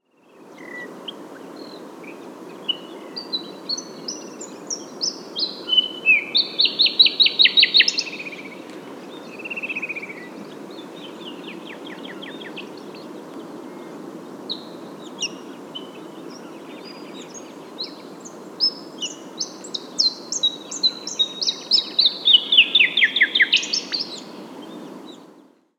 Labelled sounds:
Noisy Scrubbird (Atrichornis clamosus)
- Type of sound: song
- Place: Arpenteur Nature Reserve, Cheynes Beach, Western Australia, Australia
- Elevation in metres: 30
- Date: 2017-07-27 07:30